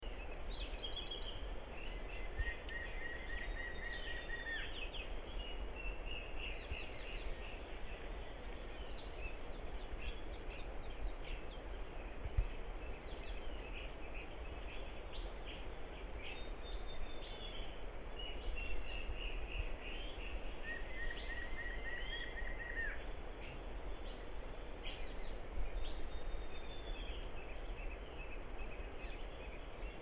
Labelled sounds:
Plain-winged Antshrike (Thamnophilus schistaceus)
- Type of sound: song
- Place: Patria, Manu Road, Cusco, Peru
- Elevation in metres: 1000
- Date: 2011-11-05 11:45